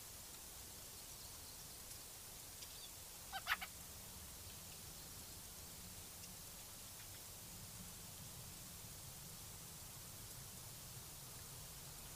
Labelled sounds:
Fieldfare (Turdus pilaris)